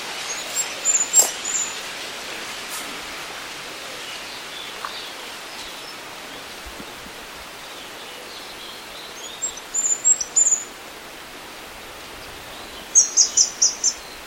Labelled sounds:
Blue-cheeked Flowerpecker (Dicaeum maugei)
- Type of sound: call, song
- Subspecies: salvadorii
- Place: Babar, Maluku, Indonesia
- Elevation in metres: 50
- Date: 2014-10-17 16:30